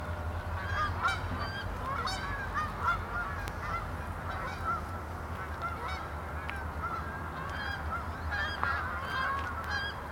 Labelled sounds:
Wood Duck (Aix sponsa)
- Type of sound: call
- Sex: female
- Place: Ernest Oros Nature Preserve, Avenel, New Jersey, United States
- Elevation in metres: 0
- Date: 2019-12-18 07:30